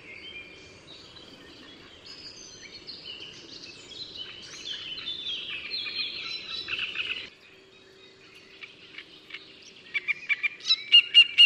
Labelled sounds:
Great Reed Warbler (Acrocephalus arundinaceus)
- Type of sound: song